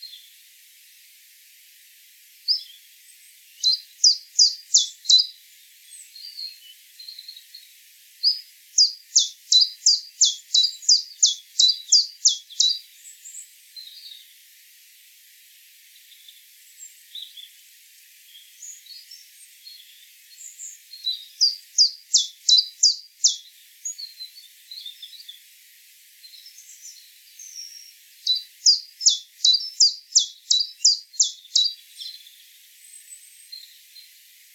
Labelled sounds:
Common Chiffchaff (Phylloscopus collybita)